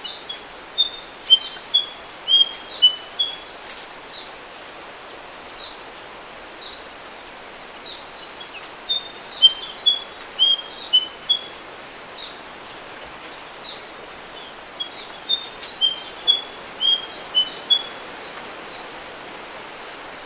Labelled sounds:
Northern Fantail (Rhipidura rufiventris)
- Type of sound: song